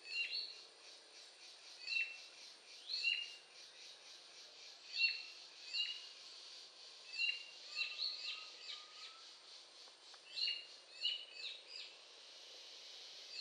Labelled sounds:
Hauxwell's Thrush (Turdus hauxwelli)
- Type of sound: song